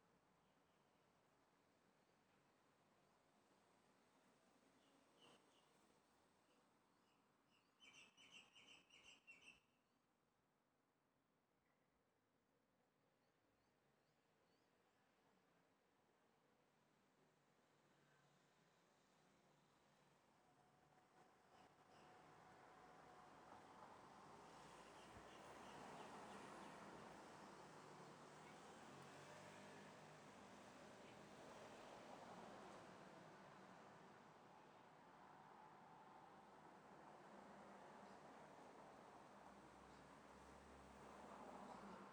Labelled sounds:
Common Myna (Acridotheres tristis)
- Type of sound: song